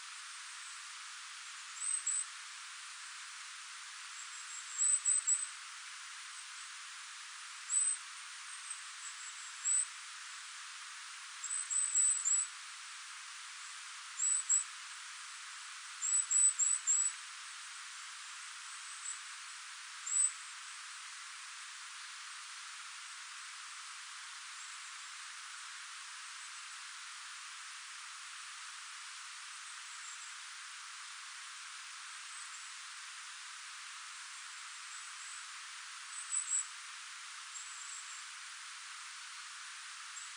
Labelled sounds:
Goldcrest (Regulus regulus)
- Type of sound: call